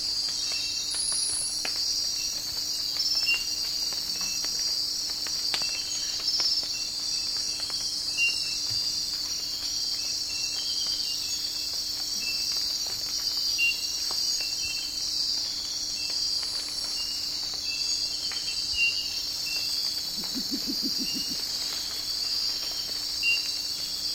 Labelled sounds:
Spectacled Owl (Pulsatrix perspicillata)